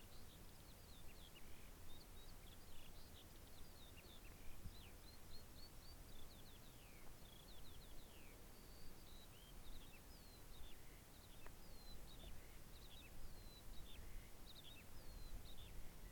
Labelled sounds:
Eurasian Skylark (Alauda arvensis)
- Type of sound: song